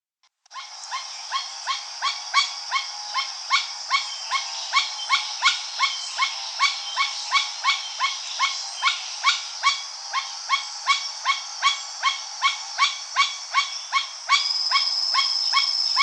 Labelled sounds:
Rufous-headed Chachalaca (Ortalis erythroptera)
- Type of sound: call
- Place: Piñas, El Oro, Ecuador
- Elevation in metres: 850
- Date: 1993-12-22
- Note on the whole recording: ID certainty 100%. (Archiv. tape 23 side A track 56 seq. A)